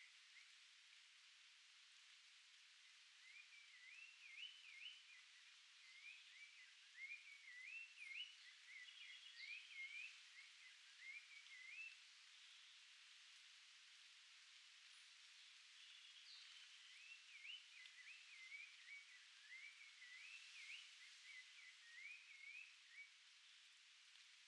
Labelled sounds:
Rufous-bellied Thrush (Turdus rufiventris)
- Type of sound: song